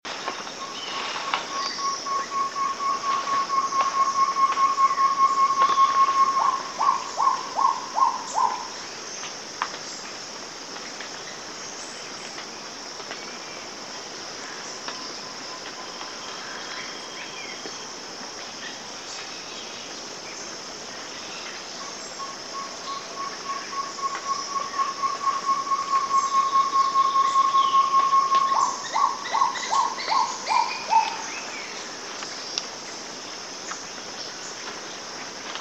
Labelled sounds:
Short-tailed Antthrush (Chamaeza campanisona)
- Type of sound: song
- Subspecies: punctigula
- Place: Wildsumaco, 5km NW Guagua Sumaco, Napo, Ecuador
- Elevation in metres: 1400
- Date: 2010-03-07 17:00